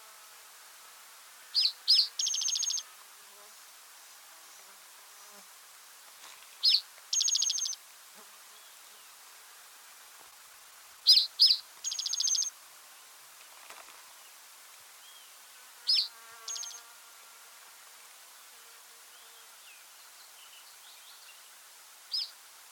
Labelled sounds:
Spotted Towhee (Pipilo maculatus)
- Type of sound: song